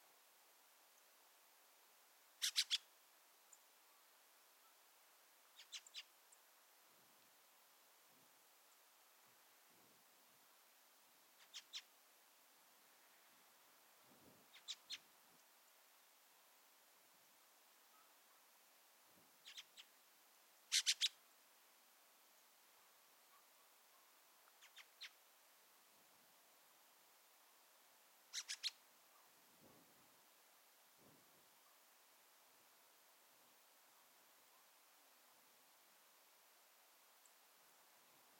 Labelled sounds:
Ring Ouzel (Turdus torquatus)
- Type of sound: call